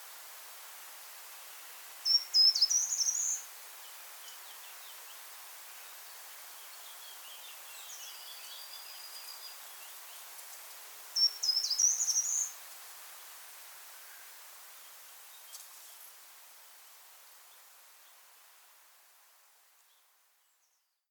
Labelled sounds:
Short-toed Treecreeper (Certhia brachydactyla)
- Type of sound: song